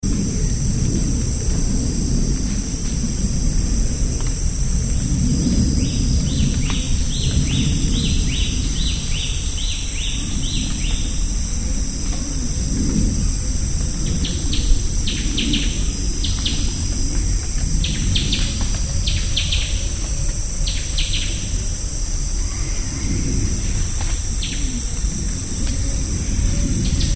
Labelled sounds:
Golden Cuckooshrike (Campochaera sloetii)
- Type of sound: song
- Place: Jalan Korea, near Nimbokrang Village, Papua, New Guinea, Indonesia
- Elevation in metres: 30
- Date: 2008-08-02